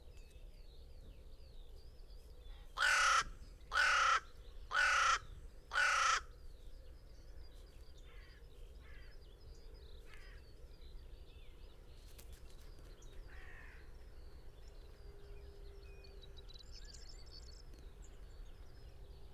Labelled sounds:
Carrion Crow (Corvus corone)
- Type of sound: call
- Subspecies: corone
- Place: Ryedale District (near Helperthorpe), North Yorkshire, England, United Kingdom
- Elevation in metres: 80
- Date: 2018-04-07 05:33